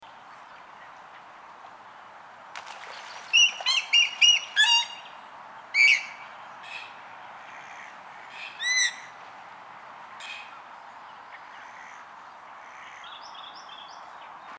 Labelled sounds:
Dusky Moorhen (Gallinula tenebrosa)
- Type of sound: call
- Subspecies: tenebrosa
- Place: Lake Wendouree, Ballarat City, Victoria, Australia
- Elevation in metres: 440
- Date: 2015-10-16 16:19